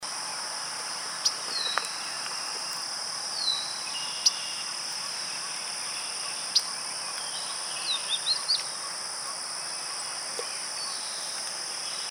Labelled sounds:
Painted Bunting (Passerina ciris)
- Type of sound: call, song
- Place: Richfield River Silt area, East Baton Rouge Parish, LA, United States
- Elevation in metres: 10
- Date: 2014-04-20 10:30
- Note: Agitated 'spit' calls and one song strophe after playback by an adult male (same as in XC175535) at edge of flooded Salix/Populus stand near Mississippi River